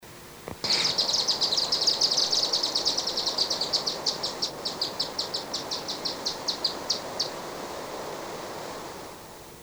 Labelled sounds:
Tawny Tit-Spinetail (Sylviorthorhynchus yanacensis)
- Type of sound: call
- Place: Cusco: Abra Malaga (Polylepis woodland), Peru
- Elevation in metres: 4300
- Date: 1983-07-15